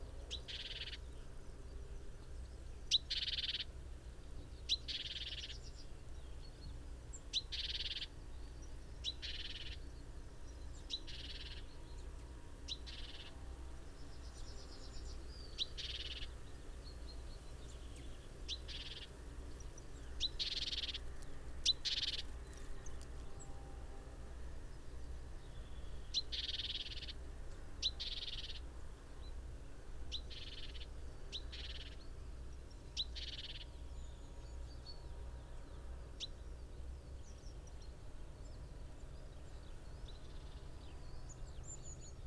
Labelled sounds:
Great Tit (Parus major)
- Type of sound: call